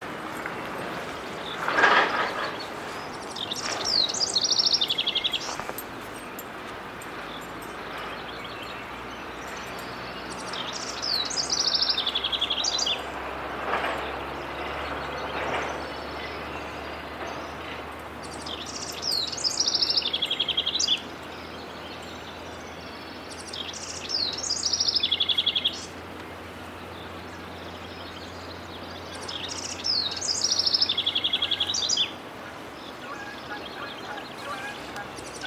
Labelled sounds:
House Wren (Troglodytes aedon)
- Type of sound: song
- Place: CR 63rd at St. Vrain River, Boulder County, Colorado, United States
- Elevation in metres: 1600
- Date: 2017-05-04 8:05
- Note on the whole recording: Several pairs of House Wrens were singing on territory, eye level in a bush. A Canada Goose flew by in the recording